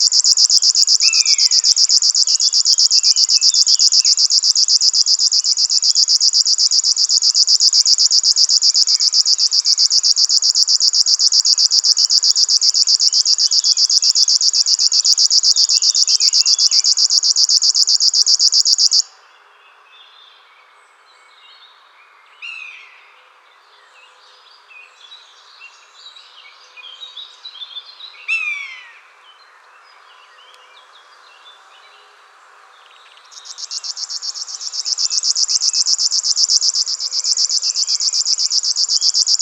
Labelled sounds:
River Warbler (Locustella fluviatilis)
- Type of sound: song